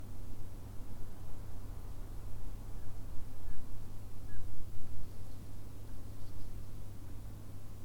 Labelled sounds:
Common Scoter (Melanitta nigra)
- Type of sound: flight call, nocturnal flight call
- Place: Great Britain (near Skelmanthorpe), West Yorkshire, England, United Kingdom
- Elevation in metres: 160
- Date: 2021-04-07 21:55
- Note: Unmodified recording with Tascam DR-05x with background traffic noise